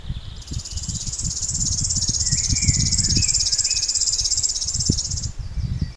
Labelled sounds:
River Warbler (Locustella fluviatilis)
- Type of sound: song
- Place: Norrtälje Municipality, Stockholms län, Sweden
- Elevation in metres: 0
- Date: 2020-06-14 13:30